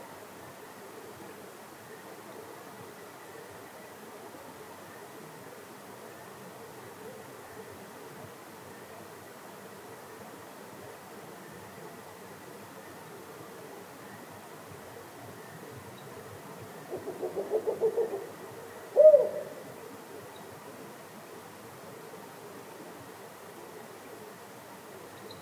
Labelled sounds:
Rufous-banded Owl (Strix albitarsis)
- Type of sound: song